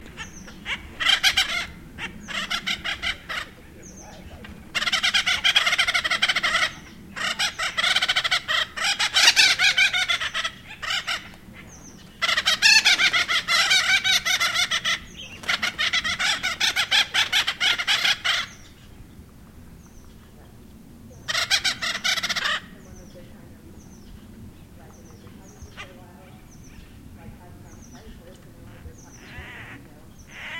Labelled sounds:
Acorn Woodpecker (Melanerpes formicivorus)
- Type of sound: call
- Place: Sunset Peak lower saddle, Los Angeles County, California, United States
- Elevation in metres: 1600
- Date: 2017-01-16 12:05
- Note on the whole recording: Sounds made by an acorn woodpecker while it was mobbing a northern pygmy owl. The loudest bursts correspond to instances where the woodpecker buzzed the owl and are annotated by the voice of the recordist. Heard in response to playback of a northern pygmy owl recording. The owl was perched in a bigcone Douglas-fir about 15 meters above me. Recorded on a north-facing slope in an area with bigcone Douglas-firs, canyon live oak, and California bay. Recorded in montane chaparral on a northwest-facing slope. Equipment: Sony PCM-M10 and a Sennheiser ME67. The file was trimmed. Human voices are also audible in the background